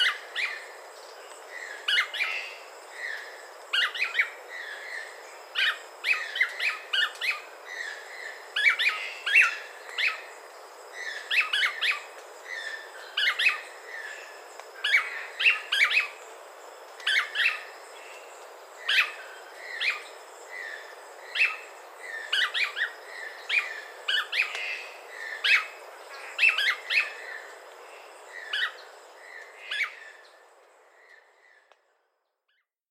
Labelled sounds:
Blue Manakin (Chiroxiphia caudata)